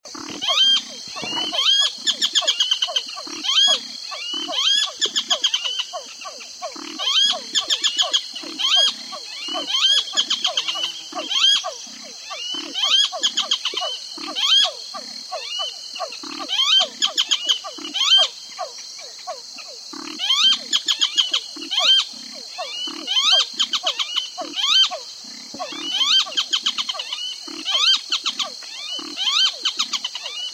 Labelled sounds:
Blackish Rail (Pardirallus nigricans)
- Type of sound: song
- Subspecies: nigricans
- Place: Mucugê, Mucugê, State of Bahia, Brazil
- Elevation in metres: 1000
- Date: 2014-01-19 17:30